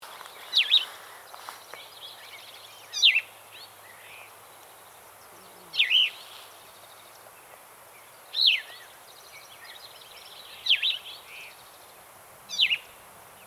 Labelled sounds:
Plumbeous Vireo (Vireo plumbeus)
- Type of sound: song
- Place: Second Crossing Day Use Area, Whispering Pines, Gila County, Arizona, United States
- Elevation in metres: 1600
- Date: 2022-06-01 05:30